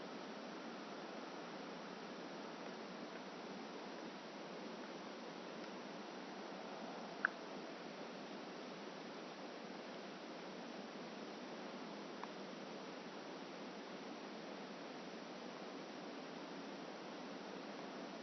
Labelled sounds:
Tawny Owl (Strix aluco)
- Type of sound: song